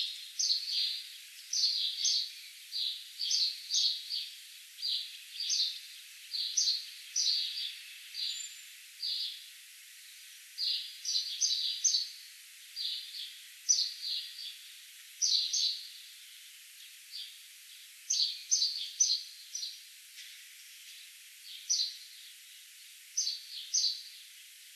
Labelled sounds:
House Sparrow (Passer domesticus)
- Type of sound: song